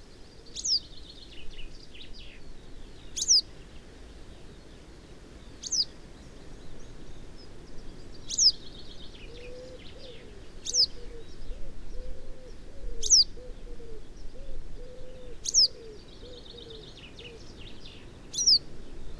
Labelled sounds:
Western Yellow Wagtail (Motacilla flava)
- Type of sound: call